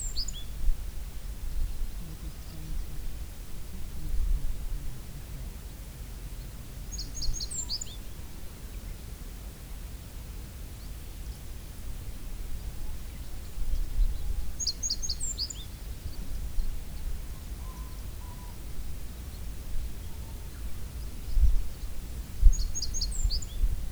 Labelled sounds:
Japanese Reed Bunting (Emberiza yessoensis)
- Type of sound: song